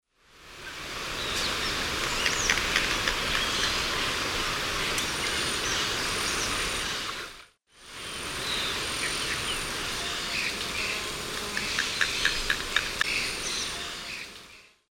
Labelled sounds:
Anhinga (Anhinga anhinga)
- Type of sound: call
- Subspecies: anhinga
- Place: Orellana: 'Yuturi Lodge', s-bank Río Napo, Ecuador
- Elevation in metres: 225